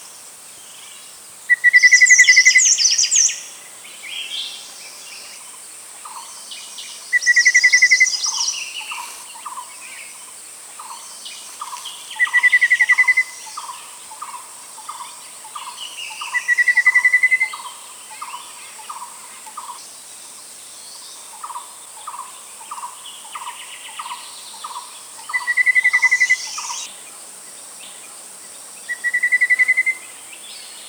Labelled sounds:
Rufous-fronted Babbler (Cyanoderma rufifrons)
- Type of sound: song
- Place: Chiang Mai, Amphoe Mueang Chiang Mai, Chang Wat Chiang Mai, Thailand
- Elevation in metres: 1300
- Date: 1986-01-30 14:00
- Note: One in bushes at edge of open forest, below Phu Phing Palace